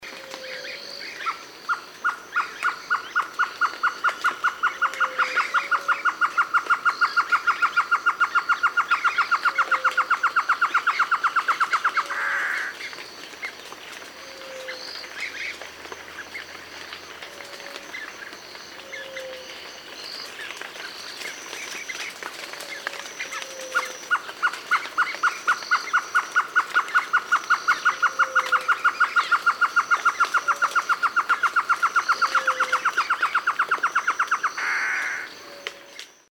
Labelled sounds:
Great Antshrike (Taraba major)
- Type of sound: song
- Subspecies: semifasciatus
- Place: Serra dos Carajás. Águas Claras, Brazil
- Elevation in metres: 390
- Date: 2005-10-24 11:01